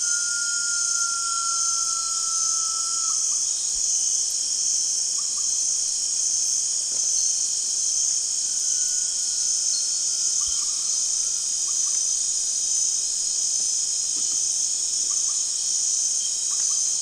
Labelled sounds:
White-winged Potoo (Nyctibius leucopterus)